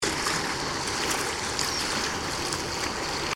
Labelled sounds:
Horned Lark (Eremophila alpestris)
- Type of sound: call
- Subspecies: alpestris
- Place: Spelthorne District (near Stanwell), Surrey, England, United Kingdom
- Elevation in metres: 20
- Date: 2018-02-08 13:30